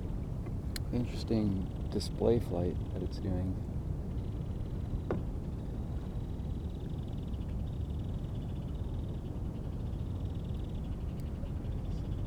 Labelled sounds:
Belted Kingfisher (Megaceryle alcyon)